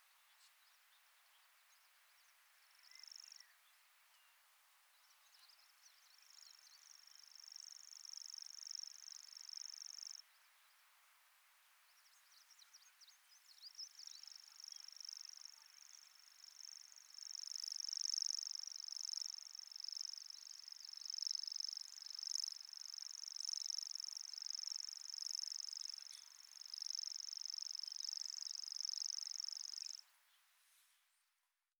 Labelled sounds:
Common Grasshopper Warbler (Locustella naevia)
- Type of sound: song